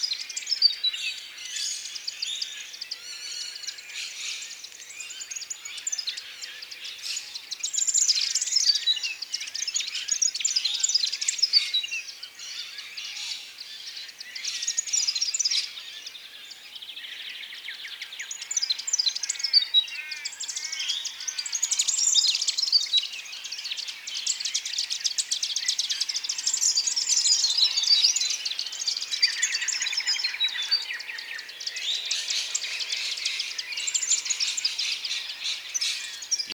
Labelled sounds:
Yellow-rumped Thornbill (Acanthiza chrysorrhoa)
- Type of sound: song